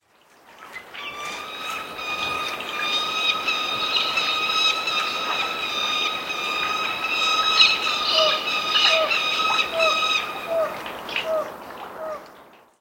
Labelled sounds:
Peregrine Falcon (Falco peregrinus)
- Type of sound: call
- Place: En Ged, Israel
- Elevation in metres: -30
- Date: 2009-02-26 08:00